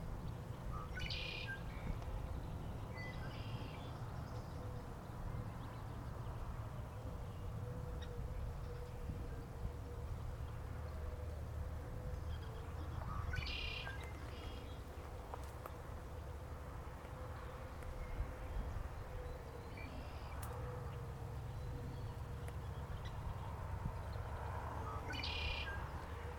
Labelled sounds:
Red-winged Blackbird (Agelaius phoeniceus)
- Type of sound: song
- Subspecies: fortis
- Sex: male
- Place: Lamar Community College Woods, Prowers Co., Colorado, United States
- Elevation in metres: 1100
- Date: 2016-05-15 06:30
- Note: Songs from territorial males along Willow Creek in the Arkansas River valley